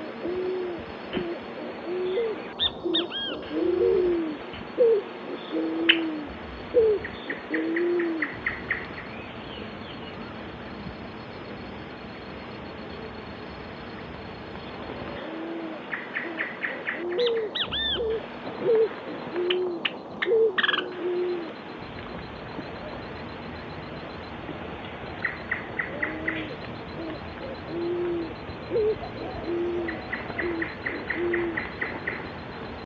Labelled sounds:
Scaled Pigeon (Patagioenas speciosa)
- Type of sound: song